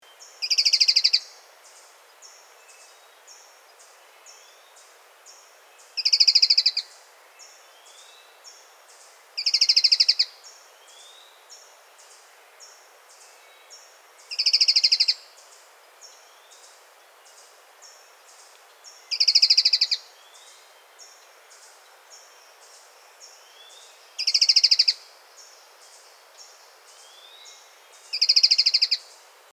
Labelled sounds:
Silvery-fronted Tapaculo (Scytalopus argentifrons)
- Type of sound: call
- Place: Sendero Los Quetzales, Chiriqui Province, Panama
- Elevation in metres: 2300
- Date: 2009-03-21 17:40